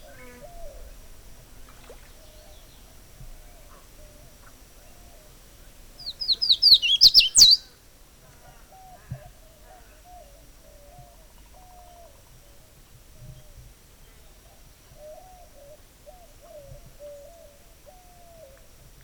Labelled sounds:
Mangrove Warbler (Setophaga petechia)
- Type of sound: call
- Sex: male
- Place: Hunucmá, Yucatán, Mexico
- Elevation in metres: 0
- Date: 2017-05-06 08:00
- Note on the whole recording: Recorder Microphone parabolic Stereo Ornitronik and Zoom h4n